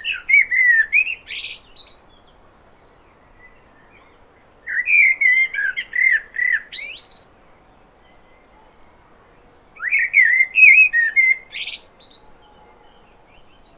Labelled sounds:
Common Blackbird (Turdus merula)
- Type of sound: song